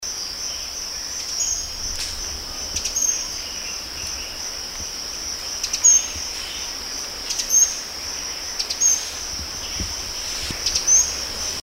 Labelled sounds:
Yellow-footed Flycatcher (Muscicapa sethsmithi)
- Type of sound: call
- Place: Mount Cameroon, Cameroon
- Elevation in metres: 1100
- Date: 2012-03-27
- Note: Two grey flycatchers seen from below so I couldn't see feet but this doesn't sound like Little Grey and Little Grey is a lowland forest species, any comments welcome. Probably about 20-30ft off the ground well below the canopy